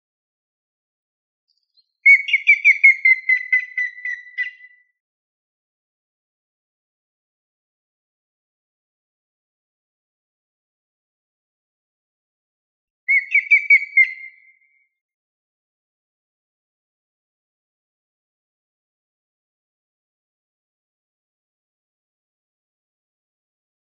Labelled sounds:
Grey-headed Woodpecker (Picus canus)
- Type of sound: song
- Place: Fagersta Kennel Club (near Fagersta), Fagersta Municipality, Västmanlands län, Sweden
- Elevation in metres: 100
- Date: 2023-02-26 14:30